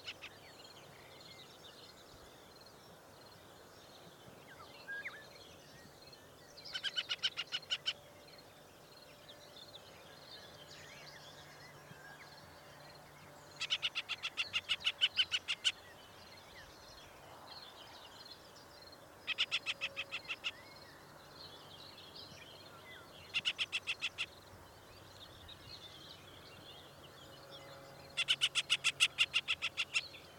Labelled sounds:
Hen Harrier (Circus cyaneus)